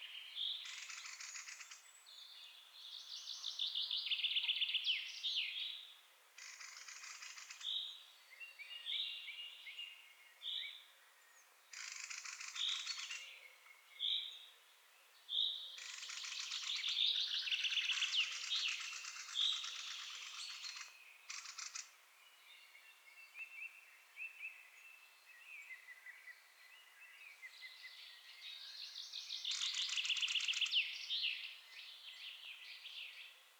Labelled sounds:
Mistle Thrush (Turdus viscivorus)
- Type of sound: alarm call